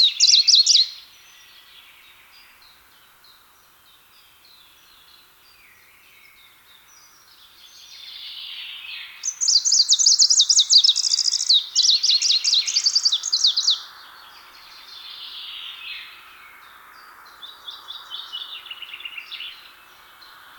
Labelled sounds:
Greenish Warbler (Phylloscopus trochiloides)
- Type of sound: song